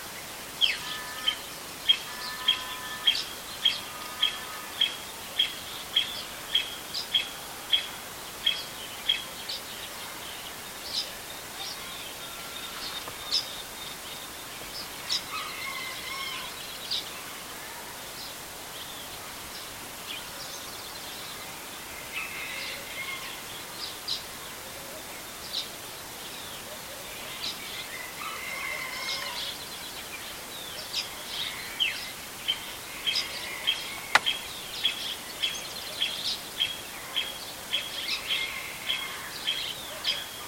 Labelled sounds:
Lesser Honeyguide (Indicator minor)
- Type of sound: call
- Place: Graaff-Reinet (near Adendorp), Western District, Eastern Cape, South Africa
- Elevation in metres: 700
- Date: 2017-11-02 07:30